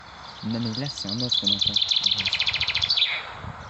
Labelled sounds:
Common Chaffinch (Fringilla coelebs)
- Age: adult
- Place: Lormont, Gironde, Nouvelle-Aquitaine, France
- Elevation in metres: 50
- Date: 2021-03-15 11:01